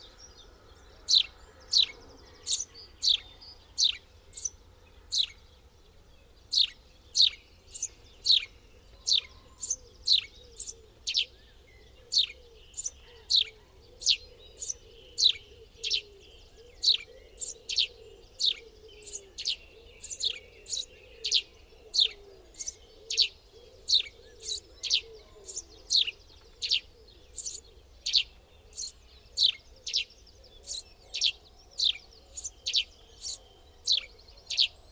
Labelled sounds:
Eurasian Tree Sparrow (Passer montanus)
- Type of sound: call